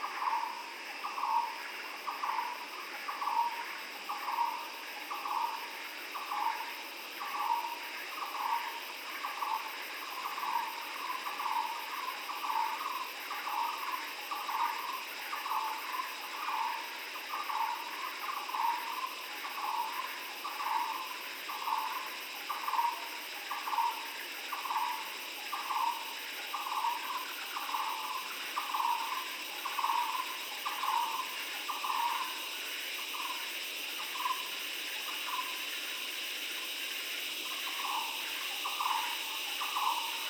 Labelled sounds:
Black-browed Barbet (Psilopogon oorti)
- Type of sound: song